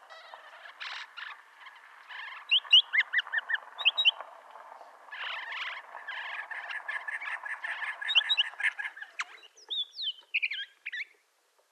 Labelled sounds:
Curve-billed Thrasher (Toxostoma curvirostre)